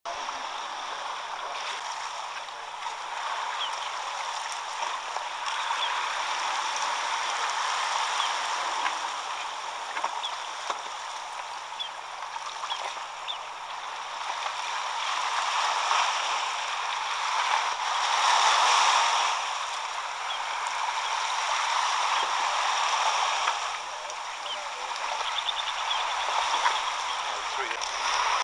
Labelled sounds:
Shore Dotterel (Thinornis novaeseelandiae)
- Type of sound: call, calls at tideline on rocks
- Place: Chatham Islands: South East Island, New Zealand
- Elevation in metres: 0
- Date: 2000-12-07 09:00
- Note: sound taken off a video. From boat